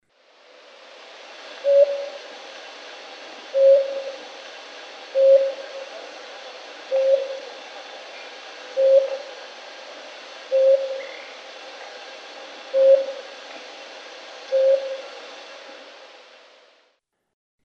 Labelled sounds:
Blue Ground Dove (Claravis pretiosa)
- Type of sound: song
- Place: Guayas: Manglares Churute Ecological Reserve, Ecuador
- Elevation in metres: 50
- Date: 1992-08-30